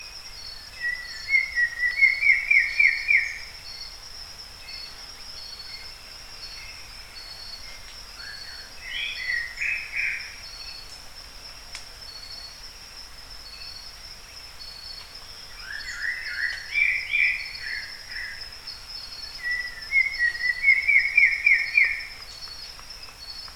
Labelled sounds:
White-browed Antpitta (Hylopezus ochroleucus)